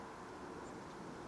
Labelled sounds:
European Robin (Erithacus rubecula)
- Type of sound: call, flight call, nocturnal flight call
- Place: Sainte-Feyre, Creuse, Nouvelle-Aquitaine, France
- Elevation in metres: 440
- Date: 2020-07-28 05:20